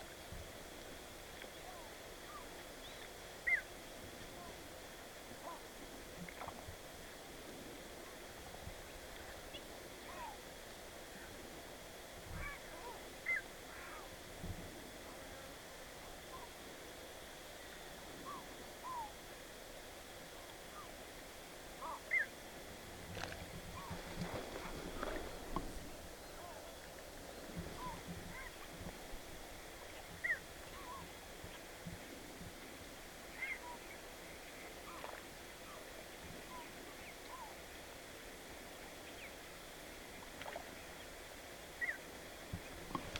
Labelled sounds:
Little Bittern (Ixobrychus minutus)
- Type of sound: migration call